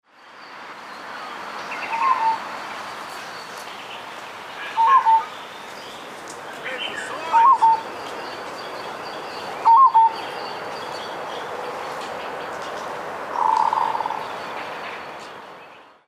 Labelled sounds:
Peaceful Dove (Geopelia placida)
- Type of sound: call
- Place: Cairns, Queensland, Australia
- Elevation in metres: 0
- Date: 2015-08-09 07:30